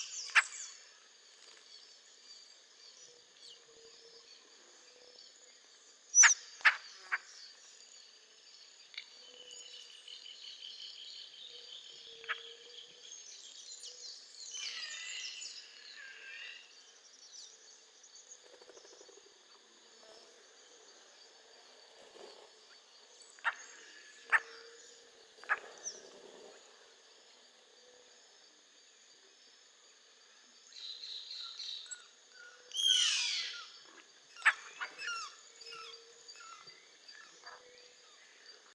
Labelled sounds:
Chopi Blackbird (Gnorimopsar chopi)
- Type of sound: call